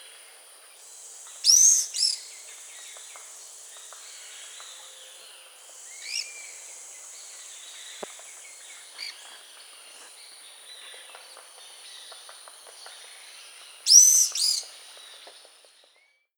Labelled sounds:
Orange-eyed Flatbill (Tolmomyias traylori)
- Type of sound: call
- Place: Sani Lodge, Sucumbíos, Ecuador
- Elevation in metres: 240
- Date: 2019-05-11 08:00